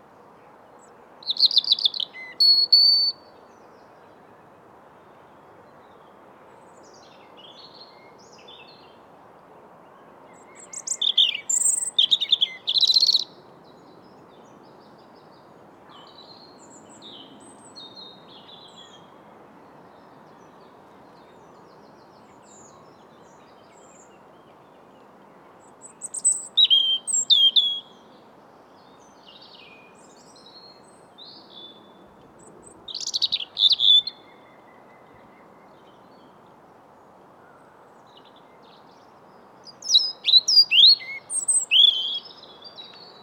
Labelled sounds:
European Robin (Erithacus rubecula)
- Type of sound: song